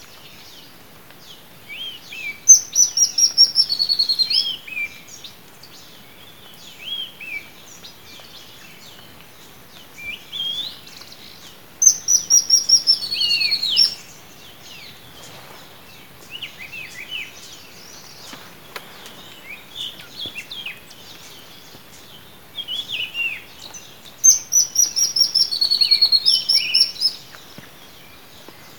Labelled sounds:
White-browed Spinetail (Hellmayrea gularis)
- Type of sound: song
- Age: adult
- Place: Alto de Ventanas, Colombia
- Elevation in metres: 2900
- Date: 2020-03-04 06:00